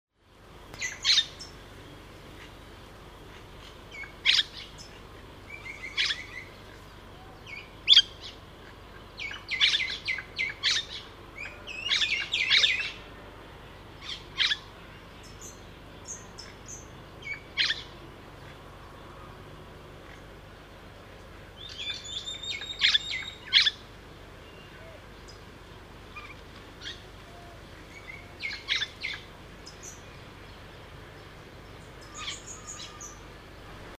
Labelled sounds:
Common Myna (Acridotheres tristis)
- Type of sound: call
- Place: Tsarasaotra park, Antananarivo, Madagascar
- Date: 2012-10-15 10:00